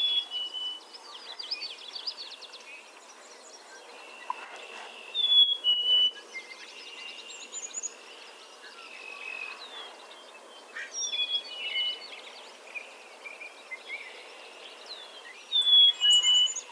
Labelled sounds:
Black-capped Chickadee (Poecile atricapillus)